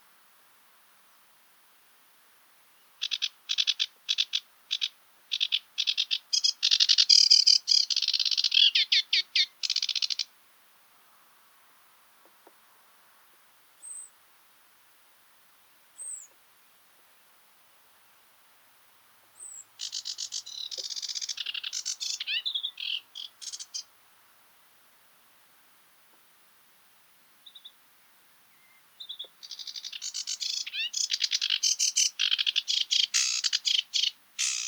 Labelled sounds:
Sedge Warbler (Acrocephalus schoenobaenus)
- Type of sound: song